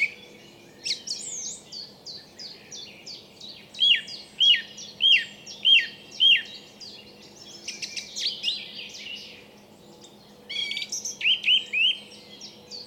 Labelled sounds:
Song Thrush (Turdus philomelos)
- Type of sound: song